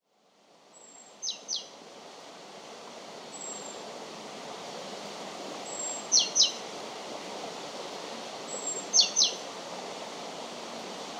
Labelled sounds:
Great Tit (Parus major)
- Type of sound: song
- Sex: male
- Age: adult
- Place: Sisalde, Ames, A Coruña, Galicia, Spain
- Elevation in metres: 30
- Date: 2023-09-30 12:00
- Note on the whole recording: A Great Tit sing a repertoire of five different song types. Switches her position in a willow from the riverbank and switch the song also. Like Beau Geste hypothesis